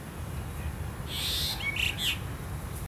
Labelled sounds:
Brahminy Starling (Sturnia pagodarum)
- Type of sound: call
- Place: Thailavaram, Kanchipuram, Tamil Nadu, India
- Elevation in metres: 50
- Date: 2018-05-07 18:00
- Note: A pair was seen near its nesting site, the nest probably with nestlings. Both adults were vocalizing